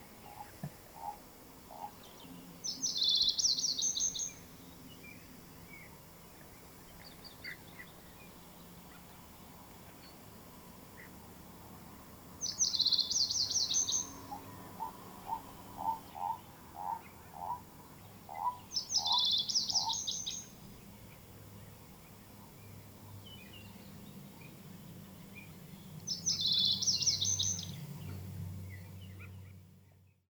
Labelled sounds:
Common Reed Bunting (Emberiza schoeniclus)
- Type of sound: song